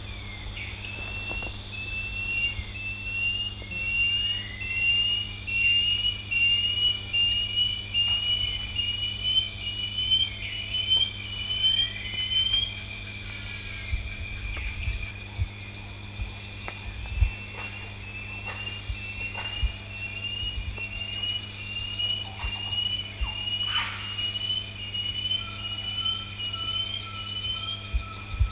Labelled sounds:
Banded Antbird (Dichrozona cincta)
- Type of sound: song
- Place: Peru Cocha Cashu Biological Station, Manu National Park, Peru
- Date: 2001-09-19 08:00